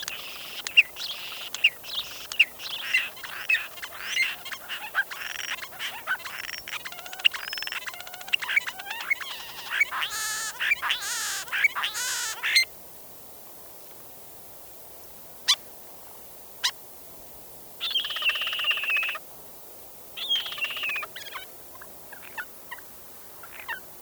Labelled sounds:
Common Starling (Sturnus vulgaris)